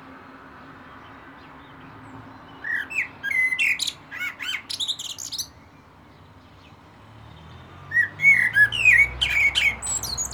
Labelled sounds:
Common Blackbird (Turdus merula)
- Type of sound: song